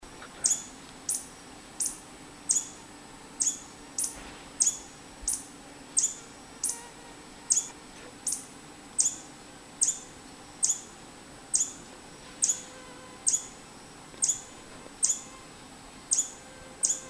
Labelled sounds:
Violet Sabrewing (Campylopterus hemileucurus)
- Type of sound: call
- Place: Reserva de Vida Silvestre El Armado, Olancho, Honduras
- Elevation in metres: 1900
- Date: 2013-05-10 06:00